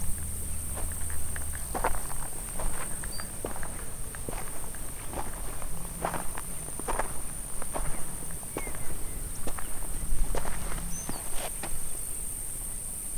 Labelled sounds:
Ibera Seedeater (Sporophila digiacomoi)
- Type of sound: call